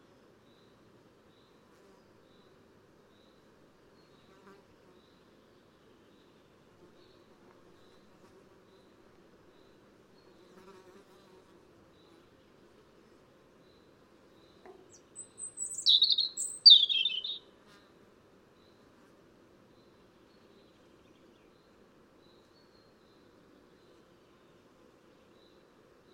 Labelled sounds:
European Robin (Erithacus rubecula)
- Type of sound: song